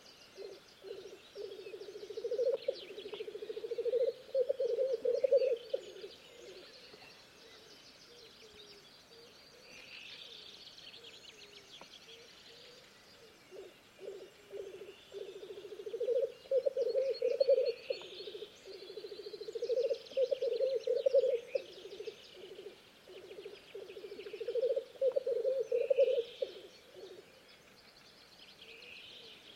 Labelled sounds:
Black Grouse (Lyrurus tetrix)
- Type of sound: song